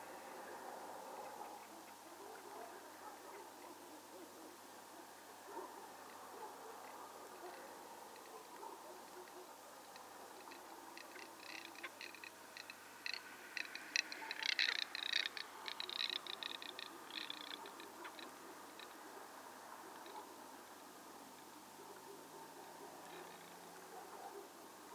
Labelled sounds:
Garganey (Spatula querquedula)
- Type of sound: nocturnal flight call
- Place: Stepnoy, Sozak, South Kazakhstan Province, Kazakhstan
- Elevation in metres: 260
- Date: 2022-04-03 23:43